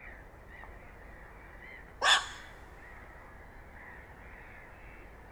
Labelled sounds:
Black-crowned Night Heron (Nycticorax nycticorax)
- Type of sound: call
- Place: P520 - Ruta T-350 / Cbña. Puerto Pelícano, Valdivia, Los Ríos, Chile
- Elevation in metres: 0
- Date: 2020-09-13 20:00
- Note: Huairavo